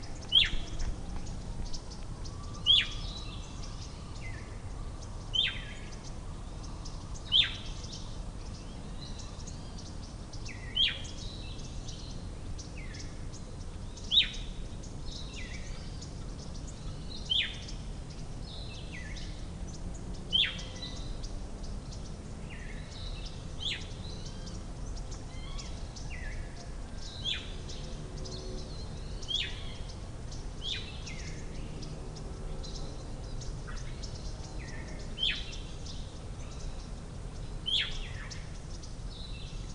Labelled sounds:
Blue Mockingbird (Melanotis caerulescens)
- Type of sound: call
- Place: Parque Estatal Cerro Punhuato, Mexico
- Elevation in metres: 2100
- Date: 2015-12-03 08:30
- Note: Recording was magnified four times from the original recording. The habitat is semi-arid scrub and the bird was singing close to the edge of forest and an open area within the park